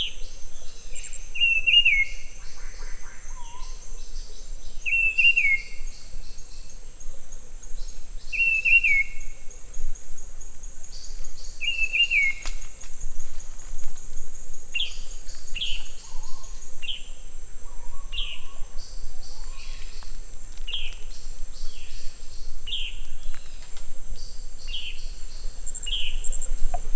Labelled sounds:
White-breasted Wood Wren (Henicorhina leucosticta)
- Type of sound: song